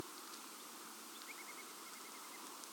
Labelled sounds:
Little Grebe (Tachybaptus ruficollis)
- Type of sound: flight call
- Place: Maarn, Utrechtse Heuvelrug, Utrecht, Netherlands
- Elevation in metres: 10
- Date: 2017-05-09 02:30